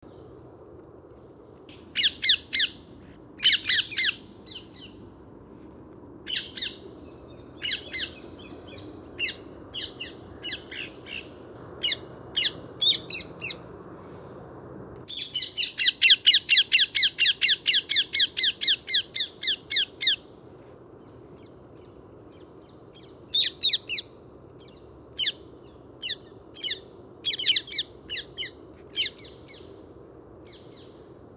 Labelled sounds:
Rose-ringed Parakeet (Psittacula krameri)
- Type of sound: call, flight call
- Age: adult
- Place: Bois de Vincennes, Paris, Île-de-France, France
- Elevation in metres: 60
- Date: 2019-11-30 09:00